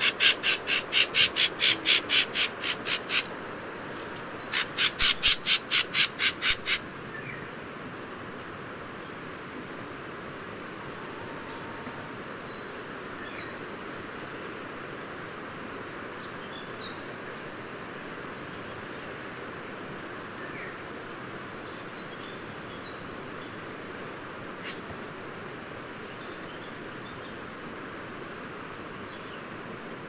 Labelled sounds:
Mangrove Honeyeater (Gavicalis fasciogularis)
- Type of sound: alarm call